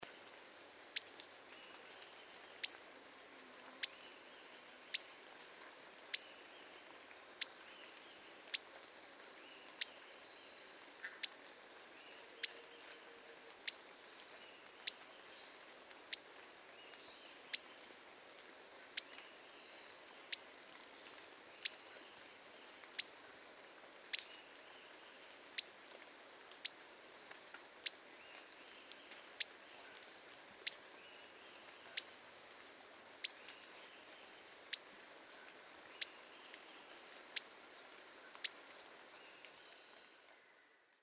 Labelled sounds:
Scale-throated Hermit (Phaethornis eurynome)
- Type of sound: song
- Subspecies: eurynome
- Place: Intervales State Park. Bocanha and Lageado, Brazil
- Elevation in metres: 800
- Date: 2003-02-14 08:01
- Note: Caverna dos Paiva. Secondary montane forest. Perched in small tree, c. 4 m above ground